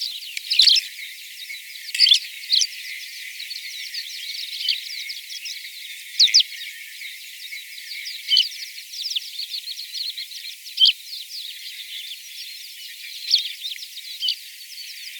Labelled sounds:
Capped Wheatear (Oenanthe pileata)
- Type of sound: call
- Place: Ngorongoro, Arusha Region, Tanzania
- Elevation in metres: 1700
- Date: 2018-06-10 13:00